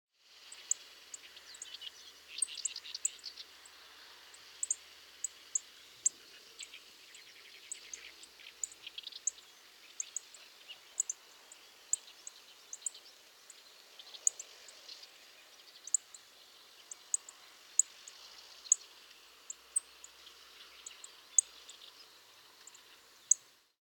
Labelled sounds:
Chestnut-eared Bunting (Emberiza fucata)
- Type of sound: call
- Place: Karuizawa fields, Nagano Prefecture, Japan
- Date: 2015-05-18 13:00